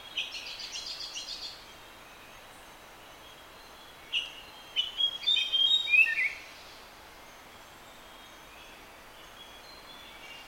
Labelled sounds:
Visayan Bulbul (Hypsipetes guimarasensis)